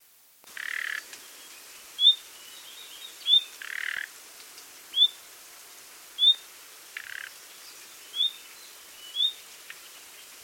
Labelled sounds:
Common Nightingale (Luscinia megarhynchos)
- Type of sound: alarm call
- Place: Vourey, France
- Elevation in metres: 185
- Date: 2005-06-10 12:00